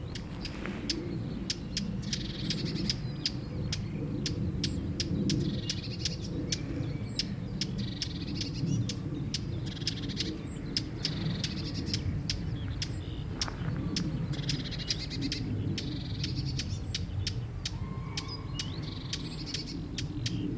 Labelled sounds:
Eurasian Blackcap (Sylvia atricapilla)
- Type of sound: alarm call, call
- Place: Berlin, Berlin, Germany
- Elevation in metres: 70
- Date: 2008-04-30 00:00